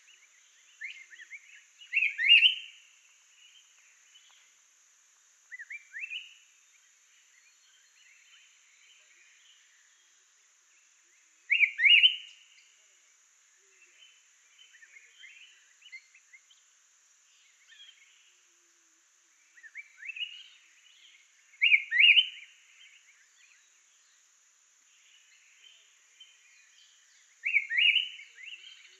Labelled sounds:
Yellow Grosbeak (Pheucticus chrysopeplus)
- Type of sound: song